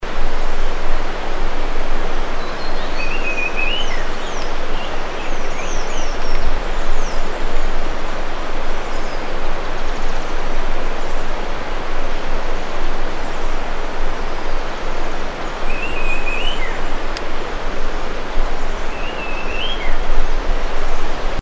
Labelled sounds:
Sikkim Wedge-billed Babbler (Stachyris humei)
- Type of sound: song
- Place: Eaglenest Wildlife Sanctuary, Arunachal Pradesh, India
- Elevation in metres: 1300
- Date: 2011-04-21 14:25
- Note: This is Sikkim Wedge-billed Wren-Babbler